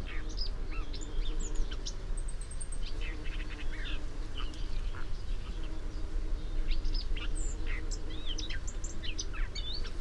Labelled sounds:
Common Whitethroat (Curruca communis)